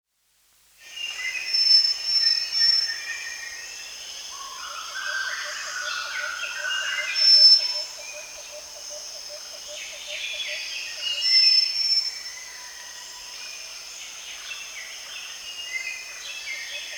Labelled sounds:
White-crowned Forktail (Enicurus leschenaulti)
- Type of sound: call
- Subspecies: frontalis
- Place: Borneo Rainforest Lodge, Danum Valley, Sabah, Borneo, Malaysia
- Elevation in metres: 240